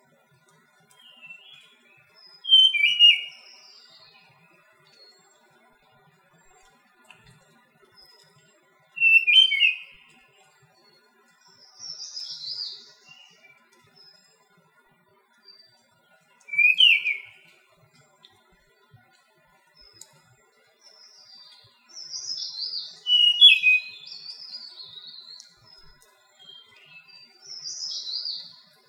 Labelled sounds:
Blue-fronted Robin (Cinclidium frontale)
- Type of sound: song
- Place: Ganzi Zangzuzizhizhou, Sichuan Sheng, China
- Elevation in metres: 2800
- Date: 2021-06-02 09:34